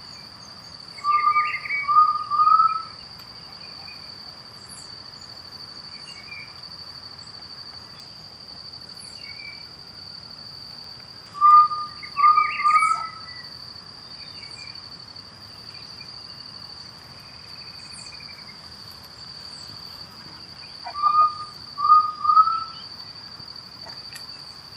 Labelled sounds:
Undulated Tinamou (Crypturellus undulatus)
- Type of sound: song